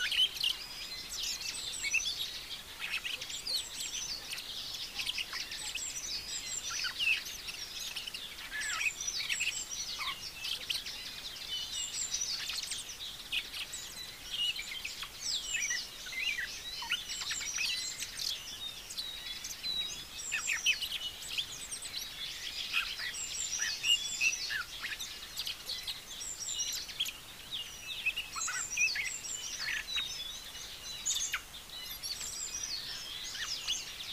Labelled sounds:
Song Thrush (Turdus philomelos)
- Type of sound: subsong